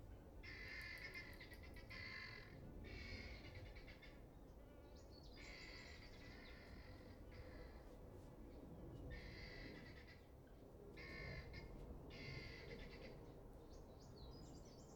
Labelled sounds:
Helmeted Guineafowl (Numida meleagris)
- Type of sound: alarm call